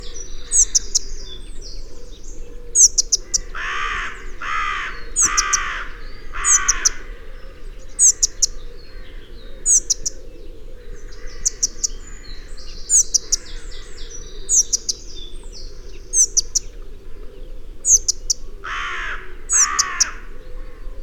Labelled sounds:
Spotted Flycatcher (Muscicapa striata)
- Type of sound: call
- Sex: male
- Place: Ryedale District (near West Lutton), North Yorkshire, England, United Kingdom
- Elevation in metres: 100
- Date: 2010-07-13 05:26
- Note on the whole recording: Spotted flycatcher calls ... not filtered ... parabolic